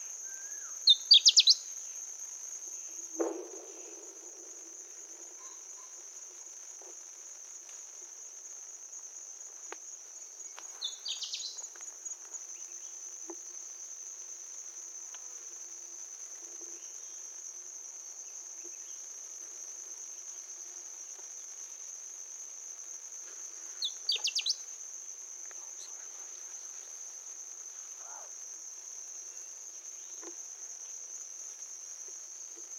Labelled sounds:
Pale-footed Bush Warbler (Urosphena pallidipes)
- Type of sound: song